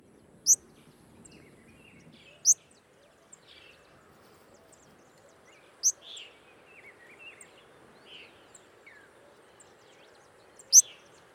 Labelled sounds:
Crowned Slaty Flycatcher (Griseotyrannus aurantioatrocristatus)
- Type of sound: call
- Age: adult
- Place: Barra do Quaraí, Rio Grande do Sul, Brazil
- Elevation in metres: 50
- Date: 2022-12-11 09:30